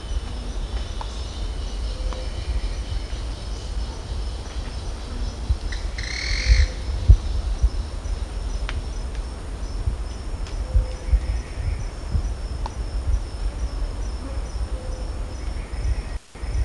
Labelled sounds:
Helmeted Pygmy Tyrant (Lophotriccus galeatus)